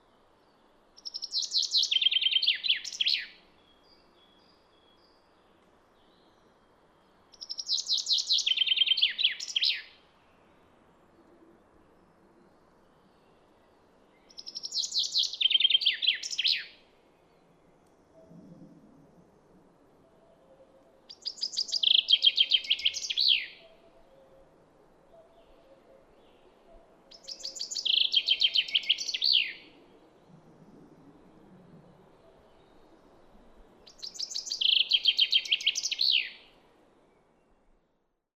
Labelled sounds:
Common Chaffinch (Fringilla coelebs)
- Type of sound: song